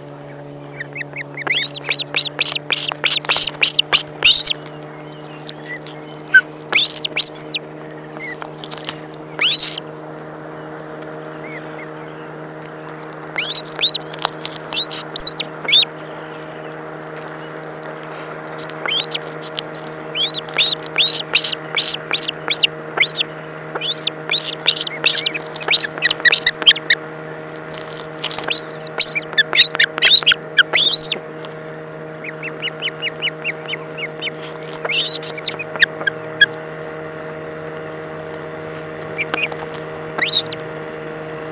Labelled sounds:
Western Osprey (Pandion haliaetus)
- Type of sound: call